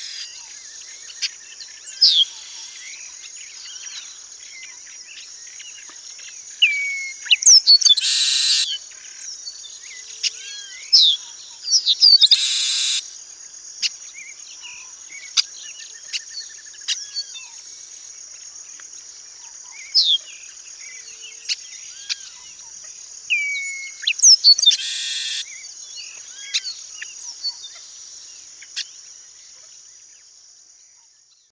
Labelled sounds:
Chestnut-capped Blackbird (Chrysomus ruficapillus)